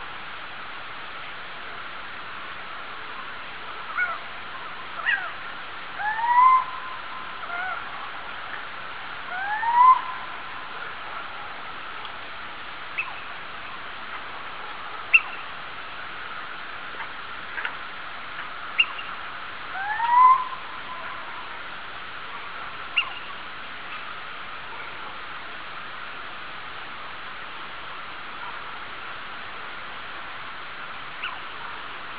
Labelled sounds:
Little Owl (Athene noctua)